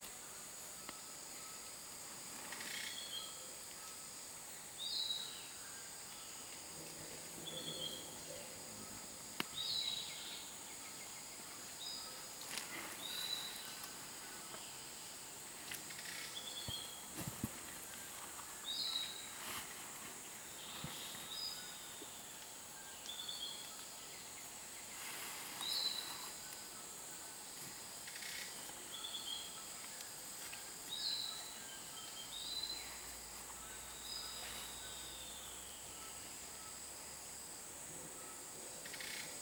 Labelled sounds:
Piratic Flycatcher (Legatus leucophaius)
- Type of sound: song
- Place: San José de Payamino, Loreto, Orellana, Ecuador
- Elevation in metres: 300
- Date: 2019-02-20 13:30
- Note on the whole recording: Secondary forest by a stream, call sounded from canopy